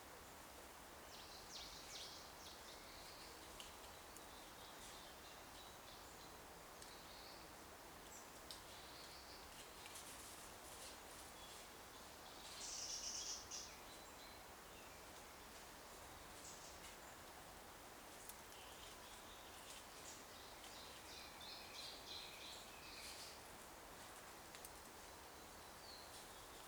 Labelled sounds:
Eurasian Wren (Troglodytes troglodytes)
- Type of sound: song